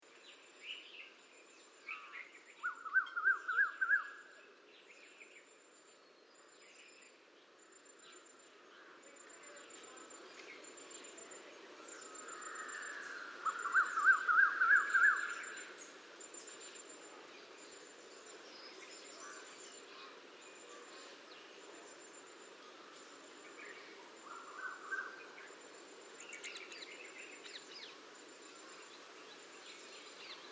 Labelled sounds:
Asian Koel (Eudynamys scolopaceus)
- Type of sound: song
- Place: Bommayapalayam, Villupuram, Tamil Nadu, India
- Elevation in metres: 50
- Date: 2016-12-28 19:00
- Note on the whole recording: I was, in the end of the day, close to houses The bird seems to be in the bushes under the hight trees. It a windy moment before night the sound is like de Brain fever one